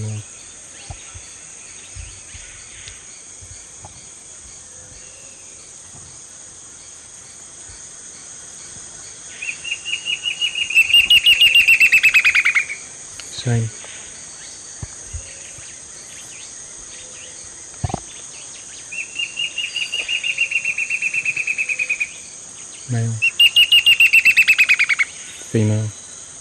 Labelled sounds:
Black-tailed Antbird (Myrmoborus melanurus)
- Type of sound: song